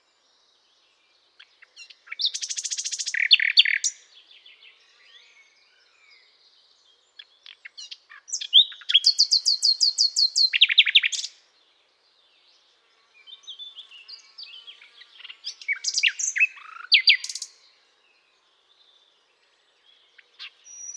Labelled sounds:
Common Nightingale (Luscinia megarhynchos)
- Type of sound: song